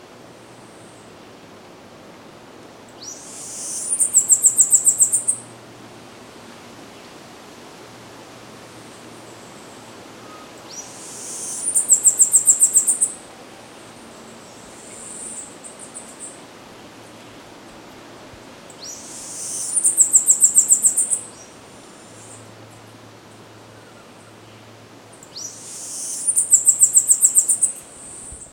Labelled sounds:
Bananaquit (Coereba flaveola)
- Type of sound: song